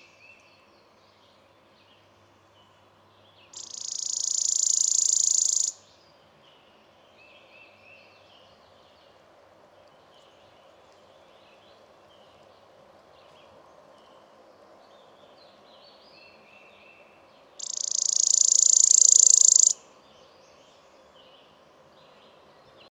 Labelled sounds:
Worm-eating Warbler (Helmitheros vermivorum)
- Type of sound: song